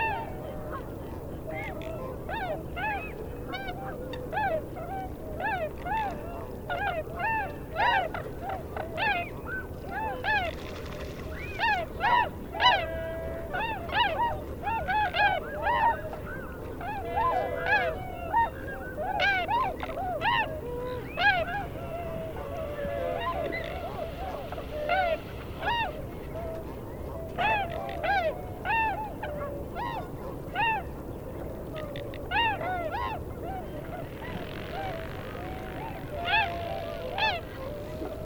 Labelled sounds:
Tundra Swan (Cygnus columbianus)
- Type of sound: call